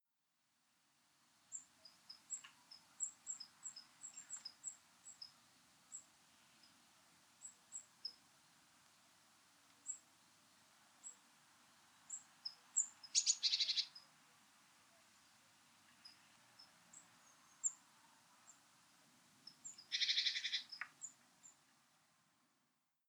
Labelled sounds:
Great Tit (Parus major)
- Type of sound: call
- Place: Arnhem, Arnhem, Gelderland, Netherlands
- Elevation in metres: 10
- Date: 2017-09-27 08:21